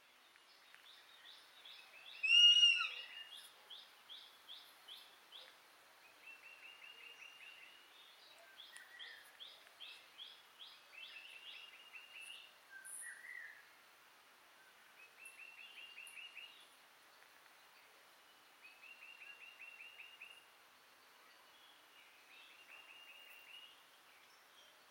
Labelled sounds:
Ayres's Hawk-Eagle (Hieraaetus ayresii)
- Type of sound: call
- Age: juvenile
- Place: Maruri, Nairobi, Kenya
- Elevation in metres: 1600
- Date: 2015-12-06 17:30
- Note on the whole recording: Juvenile calling while perched high up in a tree: begging call? An adult was seen in the vicinity earlier in the day in the same area